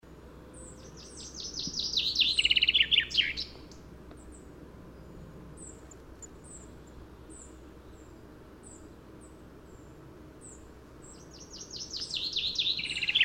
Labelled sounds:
Common Chaffinch (Fringilla coelebs)
- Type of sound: song
- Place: Montagagne, Ariège, Occitanie, France
- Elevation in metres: 1100
- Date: 2019-07-19 11:30